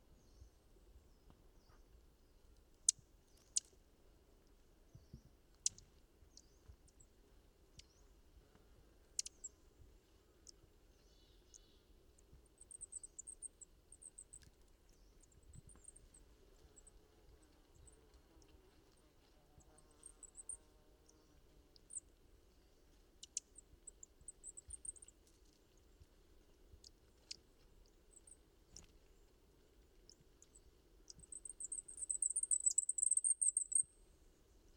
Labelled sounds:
Asian Stubtail (Urosphena squameiceps)
- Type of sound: call, subsong
- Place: Chuguyevsky District, Primorsky Krai, Russian Federation
- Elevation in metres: 440
- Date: 2019-09-13 11:30
- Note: calls and subsong presumably uttered by a juvenile